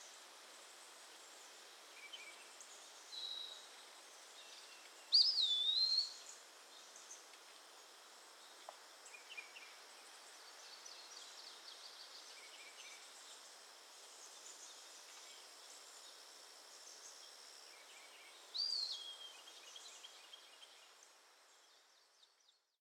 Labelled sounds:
Eastern Wood Pewee (Contopus virens)
- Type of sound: song